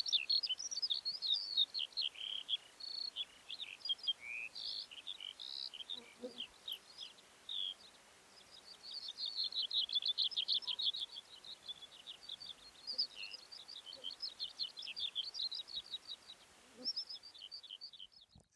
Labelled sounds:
Eurasian Skylark (Alauda arvensis)
- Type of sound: song